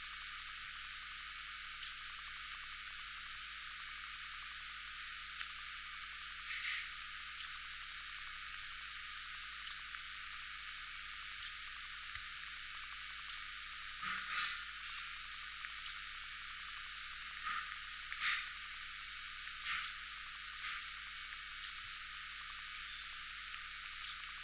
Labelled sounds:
Maquis Bush-cricket (Rhacocleis silvestrii)
- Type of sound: calling song